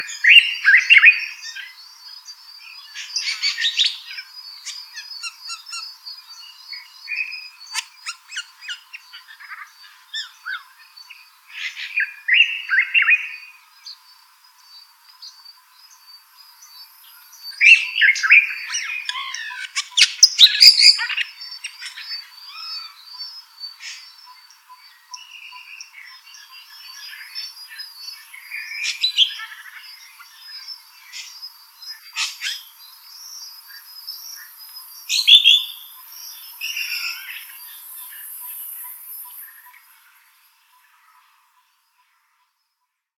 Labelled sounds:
Dark-capped Bulbul (Pycnonotus tricolor)
- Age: adult
- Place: uMhlathuze Local Municipality (near Richards Bay), (South) Uthungulu DC, KwaZulu-Natal, South Africa
- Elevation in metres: 40
- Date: 2021-02-07 05:30